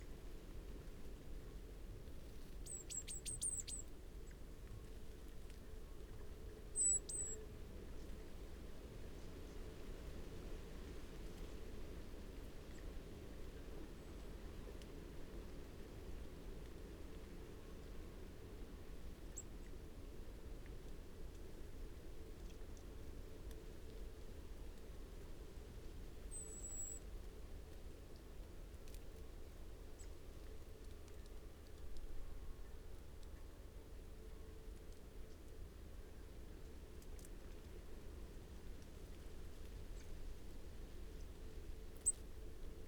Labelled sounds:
Eurasian Blue Tit (Cyanistes caeruleus)
- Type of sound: call
- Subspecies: obscurus
- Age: adult
- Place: Ryedale District, (near West Lutton), North Yorkshire, England, United Kingdom
- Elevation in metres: 90
- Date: 2020-09-20 07:33
- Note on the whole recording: Blue tit call ... dpa 4060s in parabolic to MixPre3 ... not edited ... background noise ... rain on parabolic